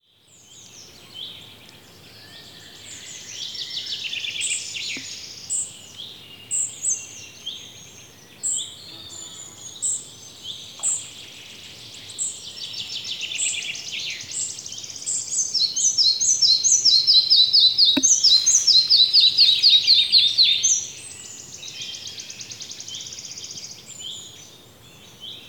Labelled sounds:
Red-breasted Flycatcher (Ficedula parva)
- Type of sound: song
- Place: Planken Wambuis, Netherlands
- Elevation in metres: 40
- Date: 2017-06-11 06:54